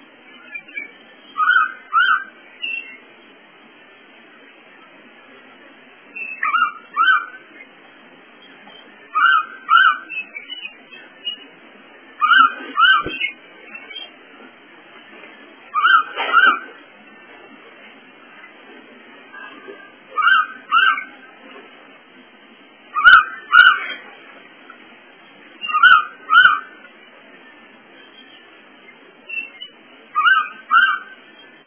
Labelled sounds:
Mangrove Pitta (Pitta megarhyncha)
- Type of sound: song